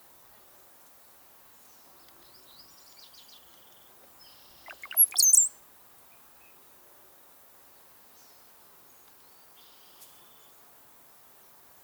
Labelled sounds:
Brown-headed Cowbird (Molothrus ater)
- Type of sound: song